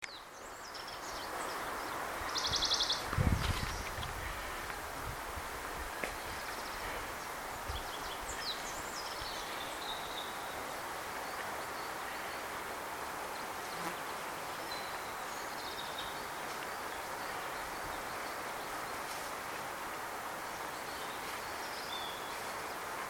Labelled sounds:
Western Bonelli's Warbler (Phylloscopus bonelli)
- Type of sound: song
- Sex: male
- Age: adult
- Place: Podljubelj, Tržič, Slovenia
- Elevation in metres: 1100
- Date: 2020-06-13 09:00